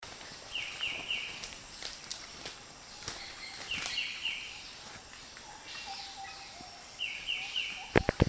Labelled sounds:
Green Shrike-Vireo (Vireolanius pulchellus)
- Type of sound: song
- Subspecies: pulchellus
- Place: Gracias a Dios, Honduras
- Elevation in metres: 150
- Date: 2016-03-25 10:00